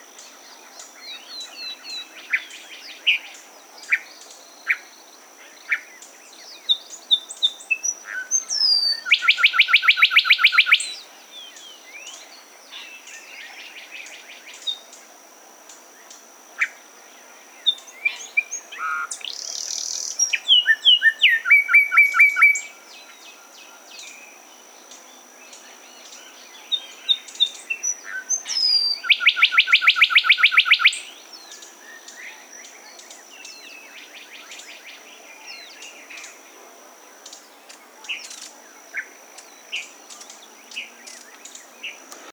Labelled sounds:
Banded Wren (Thryophilus pleurostictus)